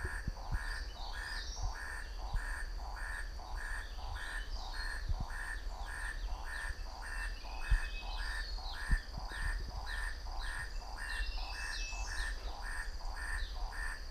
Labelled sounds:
White-striped Forest Rail (Rallicula leucospila)